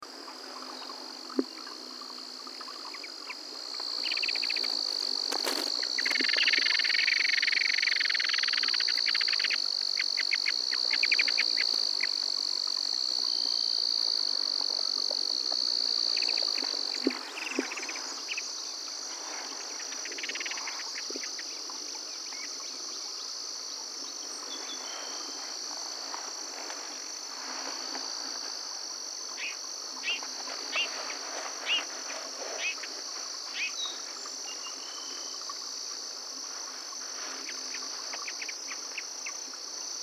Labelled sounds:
Sharp-tailed Grass Tyrant (Culicivora caudacuta)
- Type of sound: call, song
- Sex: female, male
- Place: Morro do Pilar, Minas Gerais, Brazil
- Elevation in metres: 750
- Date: 2013-12-20 08:00